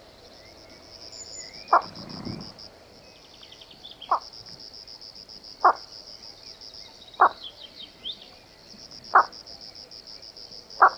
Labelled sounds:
Squacco Heron (Ardeola ralloides)
- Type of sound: flight call, nocturnal flight call
- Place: Rogliano, Haute-Corse, Corse, France
- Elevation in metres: 0
- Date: 2023-05-06 23:00